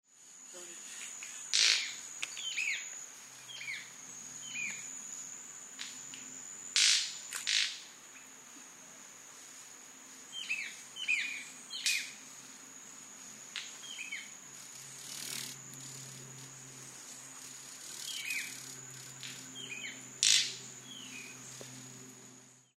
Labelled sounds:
Golden-collared Manakin (Manacus vitellinus)
- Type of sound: flight call, song
- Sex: male
- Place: Manakin Paradise, Marsella, Risaralda, Colombia
- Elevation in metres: 1100
- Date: 2020-02-02 11:00